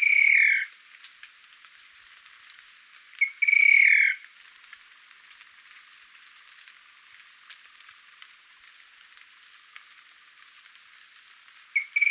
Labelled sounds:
Chachapoya Antpitta (Grallaria gravesi)
- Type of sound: song